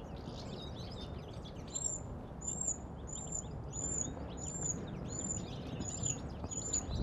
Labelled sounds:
Eurasian Treecreeper (Certhia familiaris)
- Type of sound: call
- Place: Mykolaiv, Mykolaivs'kyi district, L'vivs'ka oblast, Ukraine
- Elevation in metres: 280
- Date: 2022-11-23 14:30